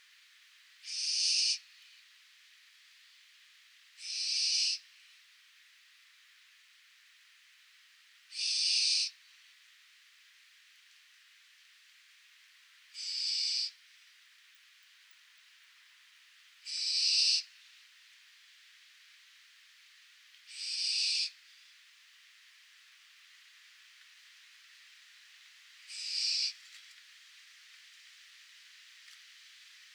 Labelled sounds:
Western Barn Owl (Tyto alba)